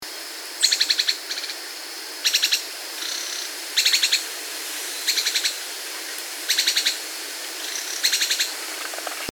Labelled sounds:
Spix's Spinetail (Synallaxis spixi)
- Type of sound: call
- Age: adult
- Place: trilha do carteiro, Tiradentes, Minas Gerais, Brazil
- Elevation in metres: 900
- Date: 2022-01-06 08:00